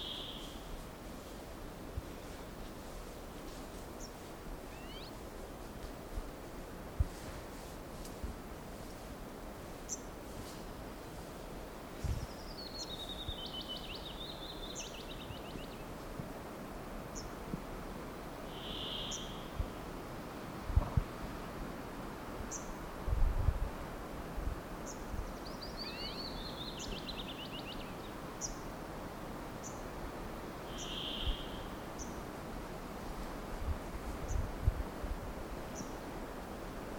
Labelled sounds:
Arctic Warbler (Phylloscopus borealis)
- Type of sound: call